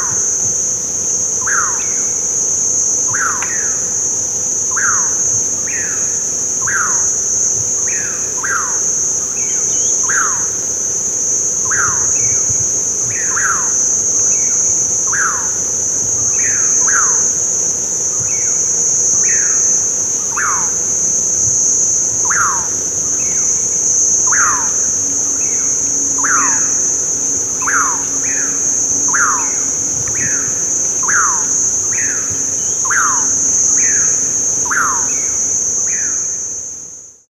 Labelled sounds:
Pauraque (Nyctidromus albicollis)
- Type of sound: song